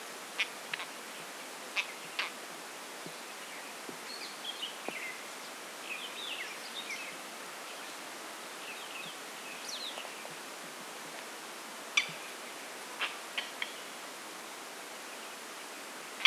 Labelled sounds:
White-tailed Tropicbird (Phaethon lepturus)
- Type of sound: flight call
- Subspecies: lepturus
- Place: Black River Gorges National Park, Savanne, Mauritius
- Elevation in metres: 550
- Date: 2014-11-12 11:30
- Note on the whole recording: Zoom H2n (LoCut, 24/96) Audacity (Highpass and Lowpass filters ; amplification with peak at -6dB)